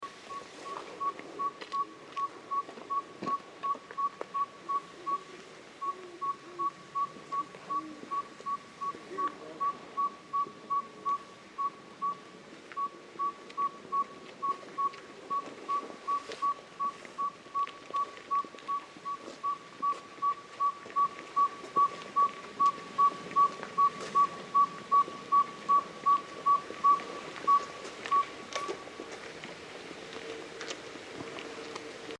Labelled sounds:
Northern Saw-whet Owl (Aegolius acadicus)
- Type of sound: song
- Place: Oakland, Alameda, California, United States
- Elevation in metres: 160
- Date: 2013-02-09 18:30
- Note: Owl located just East of the "Stream Trail" (road) in a live oak tree, near the ranger's residence. Sounds of footsteps of participants of Dave Quady's owl class as we approached to attempt to see the owl. Did not see it but it was very close, obscured by foliage